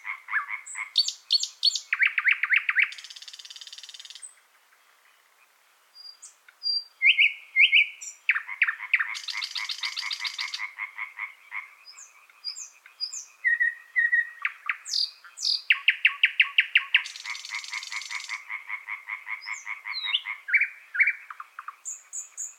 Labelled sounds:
Thrush Nightingale (Luscinia luscinia)
- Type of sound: song